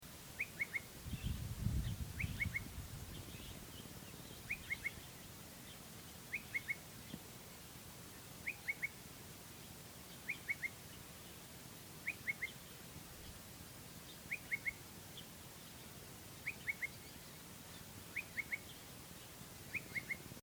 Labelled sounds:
Striated Pardalote (Pardalotus striatus)
- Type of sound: song
- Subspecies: melanocephalus
- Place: Waterbank, Western Australia, Australia
- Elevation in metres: 110
- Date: 2013-04-13 07:53